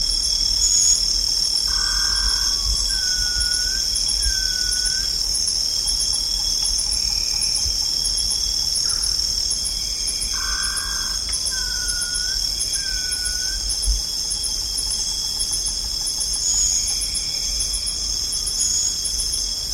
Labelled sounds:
Sunda Frogmouth (Batrachostomus cornutus)
- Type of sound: song
- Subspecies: cornutus
- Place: Sumatra, Way Kambas, Indonesia
- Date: 2002-04-27